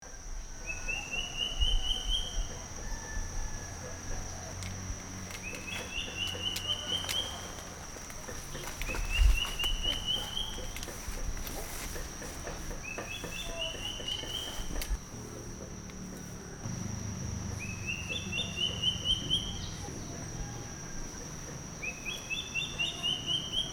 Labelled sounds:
Square-tailed Drongo-Cuckoo (Surniculus lugubris)
- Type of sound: song
- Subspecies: lugubris
- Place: Ubud Br Sakti Bintang Pari, Bali, Indonesia
- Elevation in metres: 260
- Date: 2013-09-21 10:00